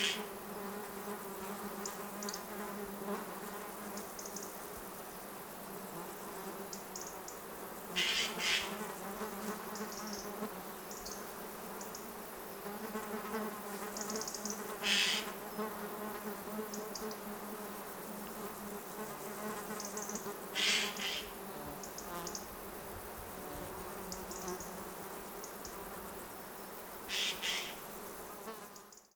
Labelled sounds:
Eurasian Jay (Garrulus glandarius)
- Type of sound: call